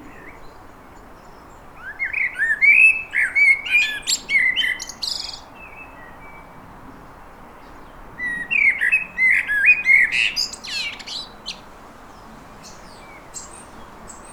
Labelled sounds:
Common Blackbird (Turdus merula)
- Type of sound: song